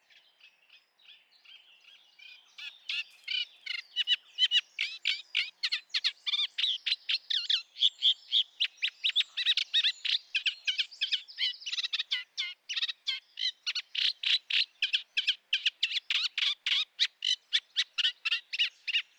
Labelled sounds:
Eurasian Reed Warbler (Acrocephalus scirpaceus)
- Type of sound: song
- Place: Hensies, Hainaut, Région wallonne, Belgium
- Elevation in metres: 20
- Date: 2015-05-18 08:00